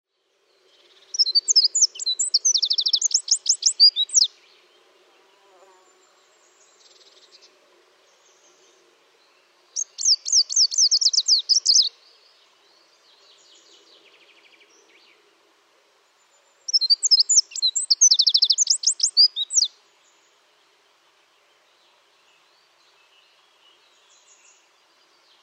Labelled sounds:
Greenish Warbler (Phylloscopus trochiloides)
- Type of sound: aberrant, song
- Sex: male
- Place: Kaltenbronn, Baden-Württemberg (near Gernsbach), Karlsruhe, Baden-Württemberg, Germany
- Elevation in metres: 900
- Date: 2013-06-30 08:06
- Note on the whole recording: Same individual as XC375795. Vagrant bird that set up a territory in a patch of coniferous forest with rich undergrowth by a little creek. Weather warm and sunny. Clear day. This Individual regularly gave imitations of Troglodytes troglodytes song. Recording equipment: Telinga Pro 7 Stereo Dat Mic + Sound devices 702